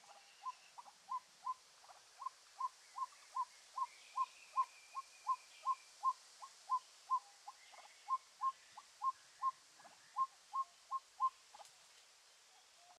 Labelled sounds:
White-breasted Waterhen (Amaurornis phoenicurus)
- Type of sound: song